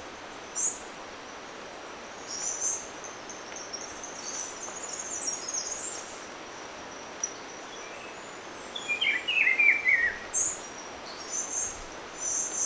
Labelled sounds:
Black-billed Peppershrike (Cyclarhis nigrirostris)
- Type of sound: song